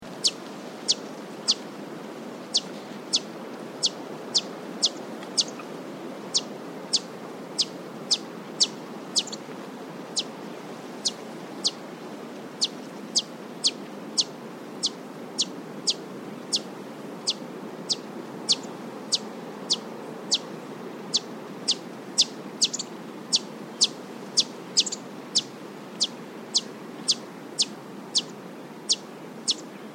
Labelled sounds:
Common Bush Tanager (Chlorospingus flavopectus)
- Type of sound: song
- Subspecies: bolivianus
- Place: Río Milluni low camp, near Titi Amaya; Inquisivi, La Paz, Bolivia
- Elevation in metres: 3100
- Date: 1993-11-21 12:00